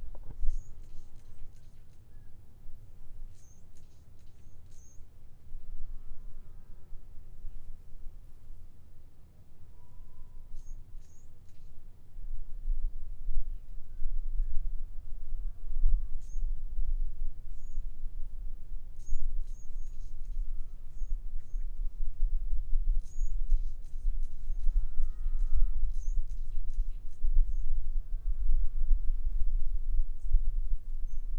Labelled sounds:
Black-tailed Trainbearer (Lesbia victoriae)
- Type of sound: call, calls from perch
- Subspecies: victoriae
- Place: bosque comuna Tola Chica, cerro Ilaló, prov. Pichincha, Ecuador
- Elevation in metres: 3100
- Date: 2016-11-25 07:00